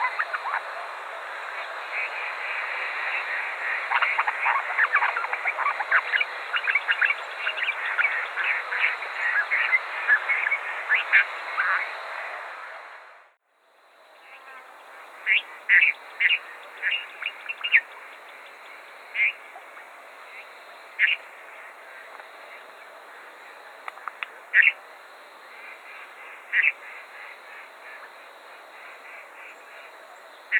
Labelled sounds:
Red-vented Bulbul (Pycnonotus cafer)
- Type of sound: call, song
- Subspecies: bengalensis
- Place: Paraglide Landing (near Chapakot), Kaski, Gandaki Province, Nepal
- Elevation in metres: 800
- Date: 2023-11-01 12:45